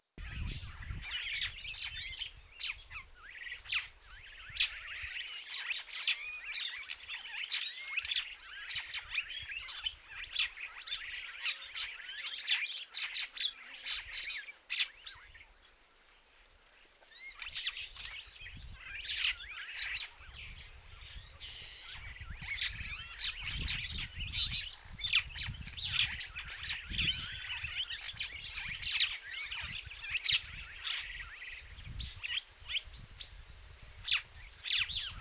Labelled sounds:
Greater Blue-eared Starling (Lamprotornis chalybaeus)
- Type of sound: song
- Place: Larabanga, West Gonja, Northern Region, Ghana
- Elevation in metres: 170
- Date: 2001-01-27 10:30
- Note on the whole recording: Filtered to reduce wind noise. Near the village but no exact location was recorded. The flock contained some Lamprotornis purpureus, too, which may have contributed to the chorus